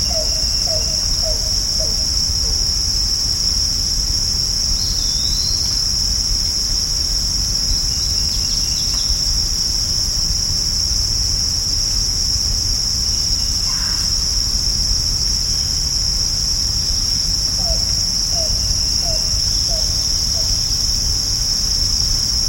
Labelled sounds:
Yellow-billed Cuckoo (Coccyzus americanus)
- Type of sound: song